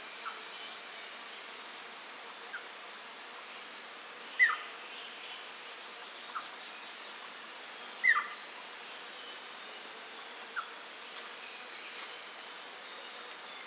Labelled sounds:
Blue Mockingbird (Melanotis caerulescens)
- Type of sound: call
- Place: Km 260 on Hwy 16 to Yecora, Sonora, Mexico
- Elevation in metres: 1700
- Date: 2015-08-15 07:35
- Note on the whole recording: Very dense riparian scrub in an area of oak-pine woodland. High pass filter ran and amplified. Same individual as XC289179 and likely same individual as XC283784